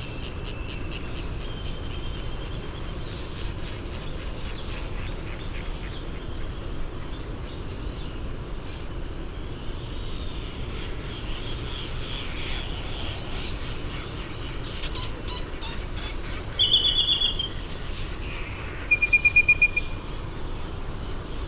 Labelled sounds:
Laysan Albatross (Phoebastria immutabilis)
- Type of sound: call
- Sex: female, male
- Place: Sand Island Midway Atoll, United States
- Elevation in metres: 10
- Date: 2012-03-12 21:10
- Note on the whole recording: Soundscape ... parabolic reflector ... no particular bird dominating ... bonin flight calls ... first recording on the Atoll